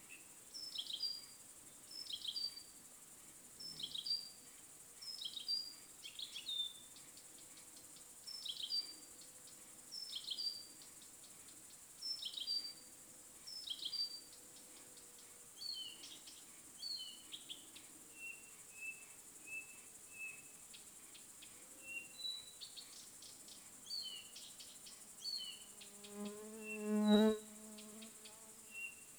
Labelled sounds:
Blyth's Reed Warbler (Acrocephalus dumetorum)
- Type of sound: song